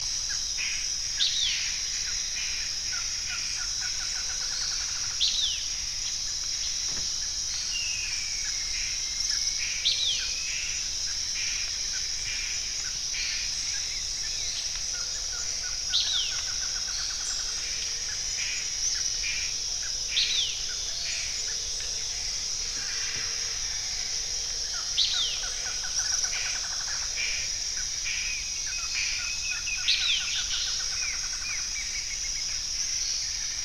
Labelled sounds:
Blackish Pewee (Contopus nigrescens)
- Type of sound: song
- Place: Carajás, Aguas Claras area, Pará, Brazil
- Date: 2005-01-21 06:30
- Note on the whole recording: ID certainty 100%. (Archiv. tape 357 side A track 14 seq. B)